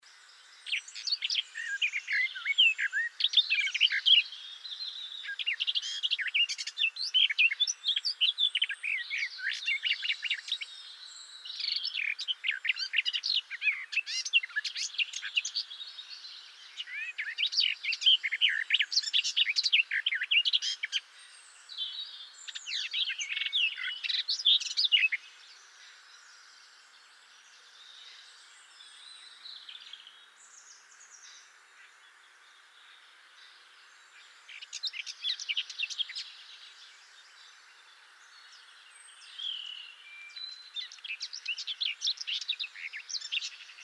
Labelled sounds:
Garden Warbler (Sylvia borin)
- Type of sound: song
- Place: Fishers Green, Lea Valley Park, United Kingdom
- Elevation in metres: 20
- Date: 2016-05-07 07:48